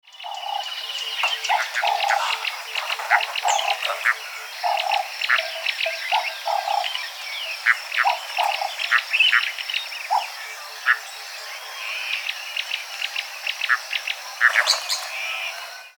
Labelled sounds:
Abyssinian Thrush (Turdus abyssinicus)
- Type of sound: call
- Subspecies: abyssinicus
- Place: Maasai Education Centre, Narok County, Kenya
- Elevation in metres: 1900
- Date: 2017-03-25 08:10